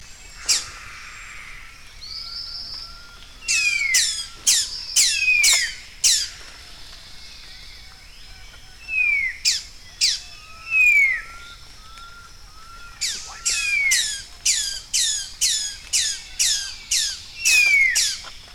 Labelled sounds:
Slaty-capped Shrike-Vireo (Vireolanius leucotis)
- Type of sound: call
- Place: Rio Cristalino Jungle Lodge, Mato Grosso, Brazil
- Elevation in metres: 200
- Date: 2005-07-21 09:15
- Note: ID certainty 100%. (Archiv. tape 372 side A track 26 seq. A)